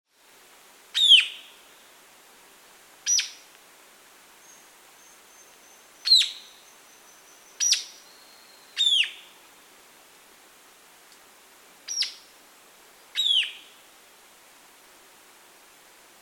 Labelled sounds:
White-capped Tanager (Sericossypha albocristata)
- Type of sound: song
- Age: adult
- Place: Finca Cortaderal, Santa Rosa de Cabal, Risaralda, Colombia
- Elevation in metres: 3100
- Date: 2023-07-16 10:30